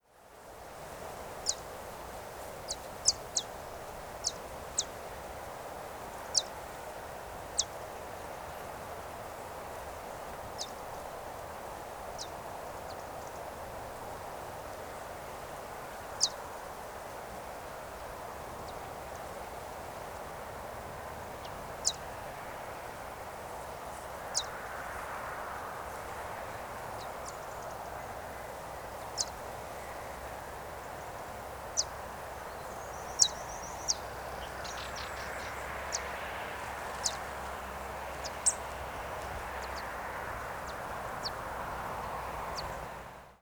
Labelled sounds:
Zitting Cisticola (Cisticola juncidis)
- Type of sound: call
- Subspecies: juncidis
- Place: Bages, Aude, Languedoc-Roussillon, France
- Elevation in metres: 10
- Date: 2015-11-08 17:30
- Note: 2-3 birds in high grasses at dusk